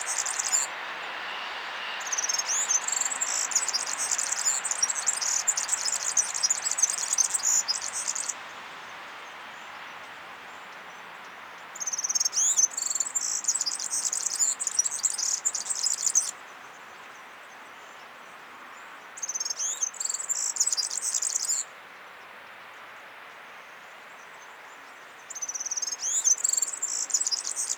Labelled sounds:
European Serin (Serinus serinus)
- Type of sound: song